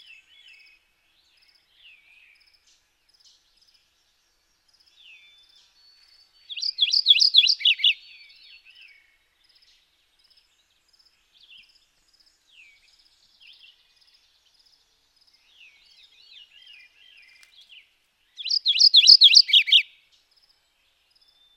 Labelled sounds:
Mourning Warbler (Geothlypis philadelphia)
- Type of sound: song